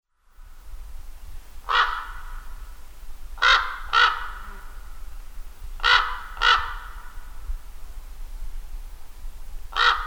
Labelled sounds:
Northern Raven (Corvus corax)
- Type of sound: call
- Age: adult
- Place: Sawmill Canyon, Pinaleño Mtns, Graham County, Arizona, United States
- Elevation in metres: 2100
- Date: 2020-07-19 07:20
- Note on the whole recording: Recorded in pine-oak woodland. Juvenile nearby